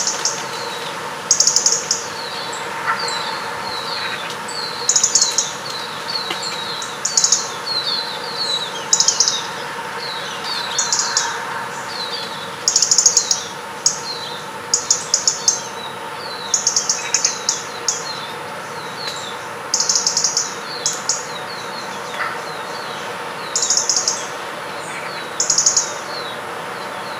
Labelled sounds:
Eurasian Siskin (Spinus spinus)
- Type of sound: call, flight call
- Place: Montpellier, Hérault, Occitanie, France
- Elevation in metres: 40
- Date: 2023-11-05 07:09